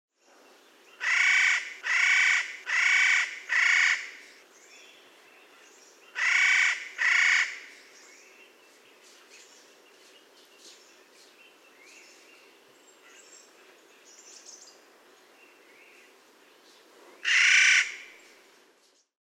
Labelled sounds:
Spotted Nutcracker (Nucifraga caryocatactes)